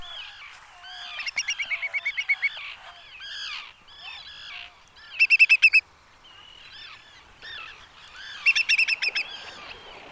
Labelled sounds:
Hudsonian Whimbrel (Numenius hudsonicus)
- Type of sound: call
- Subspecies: hudsonicus
- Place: South Beach, Chatham, Barnstable County, Massachusetts, United States
- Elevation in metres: 0
- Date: 2010-08-07
- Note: Calls given by an adult flying by